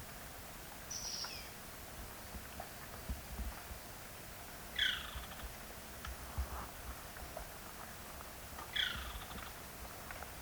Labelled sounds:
Masked Trogon (Trogon personatus)
- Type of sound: call